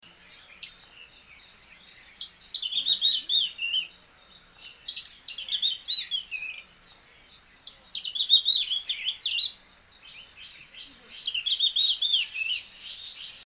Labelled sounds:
Red-capped Crombec (Sylvietta ruficapilla)
- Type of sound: call, song
- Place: Riverbend Camp, Chingola, Copperbelt Province, Zambia
- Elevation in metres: 1300
- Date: 2023-06-10 07:00